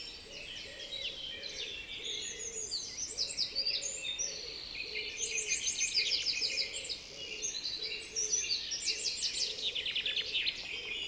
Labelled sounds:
Great Spotted Woodpecker (Dendrocopos major)